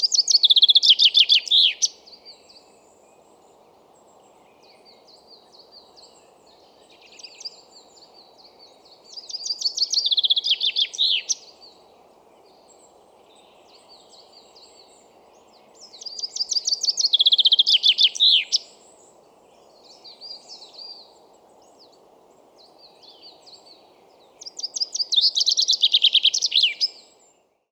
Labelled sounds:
Common Chaffinch (Fringilla coelebs)
- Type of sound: song